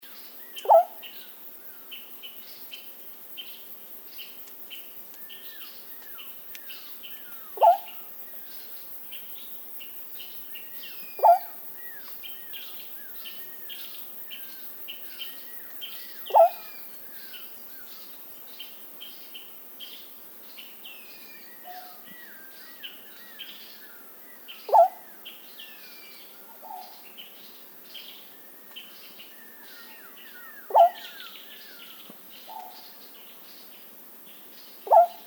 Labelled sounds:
Rufous-headed Ground Roller (Atelornis crossleyi)
- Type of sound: song
- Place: Mananara Lodge, Anjozorobe, Madagascar
- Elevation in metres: 1300
- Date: 2010-11-26 09:09